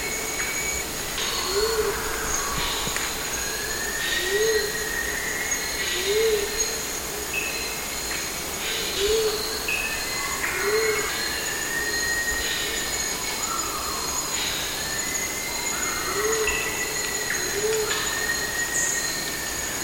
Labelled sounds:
Black-naped Fruit Dove (Ptilinopus melanospilus)
- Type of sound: song
- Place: Tangkoko Nature Reserve, Sulawesi, Indonesia
- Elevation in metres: 10
- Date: 2013-09-20 09:30